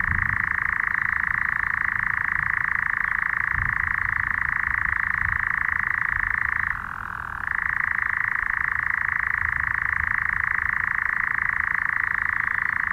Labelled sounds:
European Nightjar (Caprimulgus europaeus)